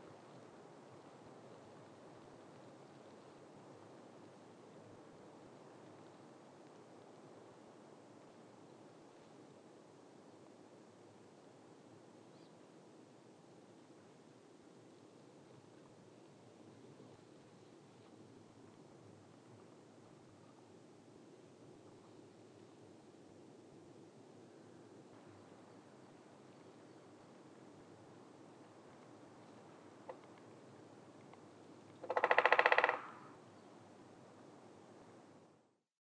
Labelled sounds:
Eurasian Three-toed Woodpecker (Picoides tridactylus)
- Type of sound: drumming